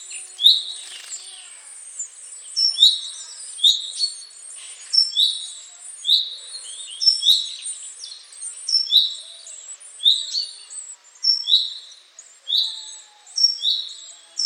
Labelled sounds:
Great Tit (Parus major)
- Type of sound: begging call, hatchling or nestling, nestbox
- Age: nestling
- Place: Ville-d'Avray, Hauts-de-Seine, Île-de-France, France
- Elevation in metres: 130
- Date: 2020-05-02 11:00